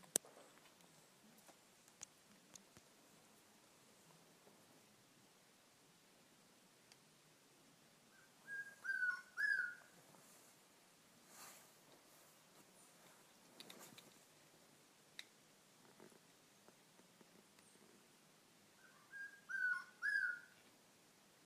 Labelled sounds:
Chestnut-crowned Antpitta (Grallaria ruficapilla)
- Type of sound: song